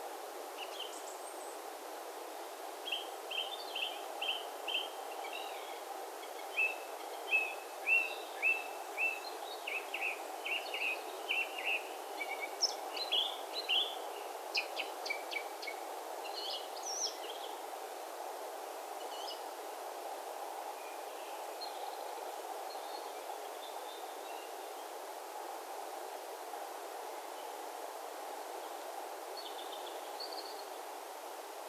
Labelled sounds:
Song Thrush (Turdus philomelos)